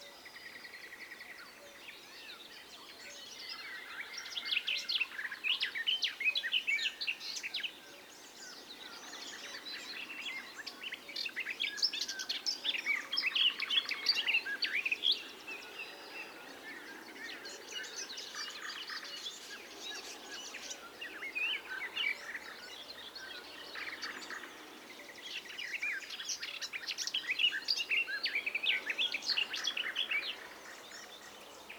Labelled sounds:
Garden Warbler (Sylvia borin)
- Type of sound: song